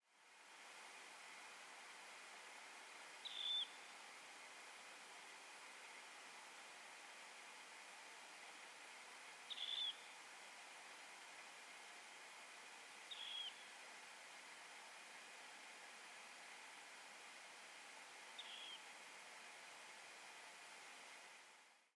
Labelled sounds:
Dunlin (Calidris alpina)
- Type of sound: nocturnal flight call
- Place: Coulaines, Sarthe, Pays de la Loire, France
- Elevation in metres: 50
- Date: 2021-09-17 03:30